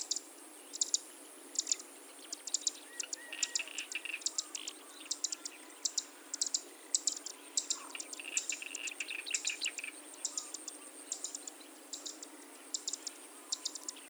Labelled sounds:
Zitting Cisticola (Cisticola juncidis)